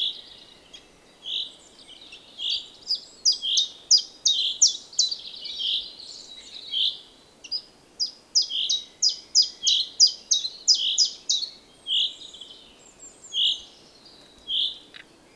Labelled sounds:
Common Chiffchaff (Phylloscopus collybita)
- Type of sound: song